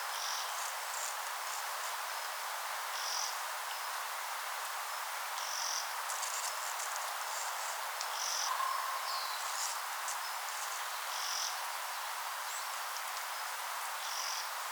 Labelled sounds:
Taiga Flycatcher (Ficedula albicilla)
- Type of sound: call
- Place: Baikal Ringing Station, Tankhoy, Irkutsk, Russian Federation
- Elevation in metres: 440
- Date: 2018-05-30 15:05